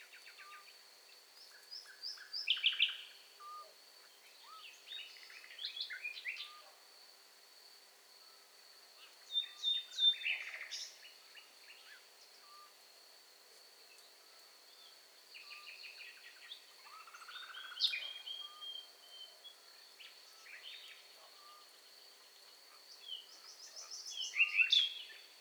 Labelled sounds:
Common Nightingale (Luscinia megarhynchos)